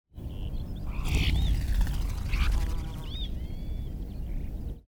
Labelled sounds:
Common Starling (Sturnus vulgaris)
- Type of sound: alarm call, flight call
- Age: adult
- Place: Masovian Voivodeship, Poland
- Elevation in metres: 110
- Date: 2020-04-23 16:00